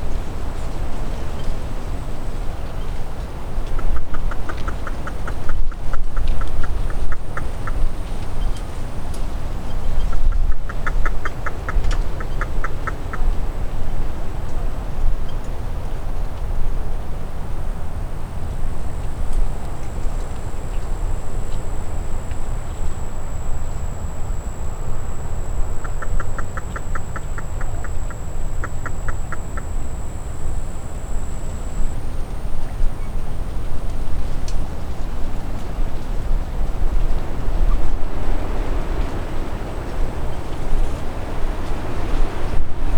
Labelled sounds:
Green Heron (Butorides virescens)
- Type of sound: call